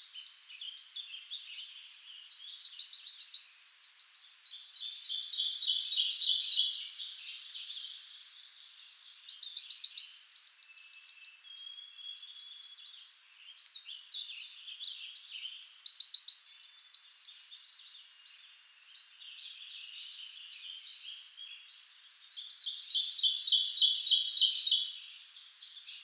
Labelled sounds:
Ovenbird (Seiurus aurocapilla)
- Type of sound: song